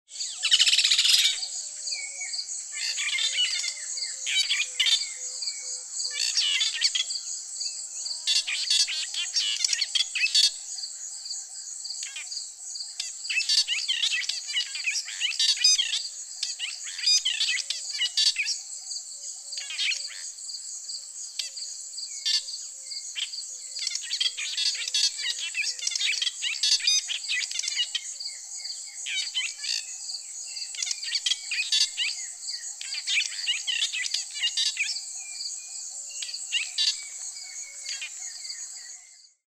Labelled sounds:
Glossy-backed Drongo (Dicrurus divaricatus)
- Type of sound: song
- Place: Marakissa, Kombo Central, West Coast Region, Gambia
- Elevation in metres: 20
- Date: 2018-06-28 07:00